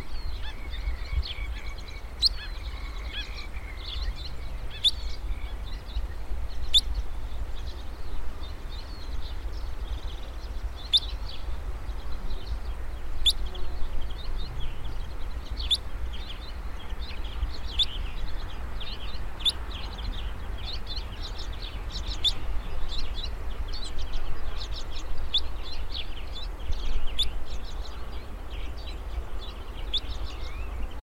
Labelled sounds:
Double-banded Plover (Charadrius bicinctus)
- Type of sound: alarm call